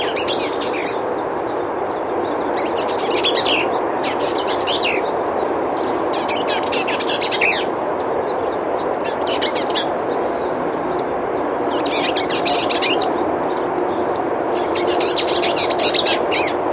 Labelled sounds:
Bell's Vireo (Vireo bellii)
- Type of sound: song
- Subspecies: pusillus
- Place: Hahamongna Park, Pasadena, Los Angeles County, California, United States
- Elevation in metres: 320
- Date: 2014-07-24 08:12
- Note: Natural vocalizations in an area with extensive mule fat, non-native eucalyptus, cottonwoods, and other thick and mostly low vegetation. Same bird as in XC188496. Recorded less than 1 km from a major highway, which is audible in the background. The bird was foraging in a eucalyptus during the recording at a distance of roughy 5 meters. Equipment: Olympus LS-10 with a Telinga 22 inch paraboloid and a Sennheiser ME62 microphone. Modifications to the file: None. Also photographed extensively with a 400 mm lens and a Canon 70D DSLR. Uploaded primarily to document an endangered species in a location where the habitat is threatened with destruction